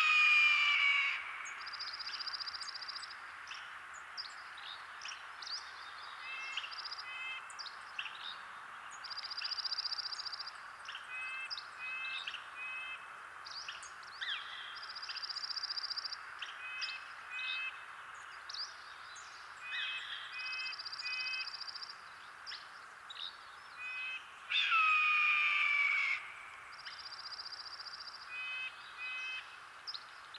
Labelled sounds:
Red-tailed Hawk (Buteo jamaicensis)
- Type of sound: call